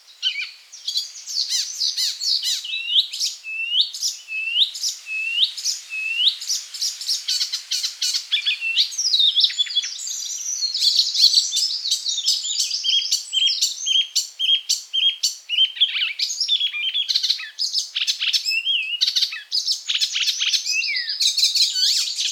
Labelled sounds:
Icterine Warbler (Hippolais icterina)